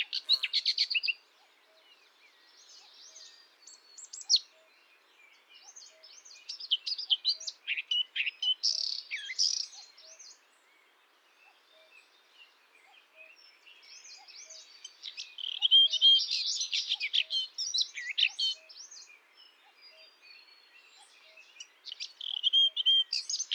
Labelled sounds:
Blunt-winged Warbler (Acrocephalus concinens)
- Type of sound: song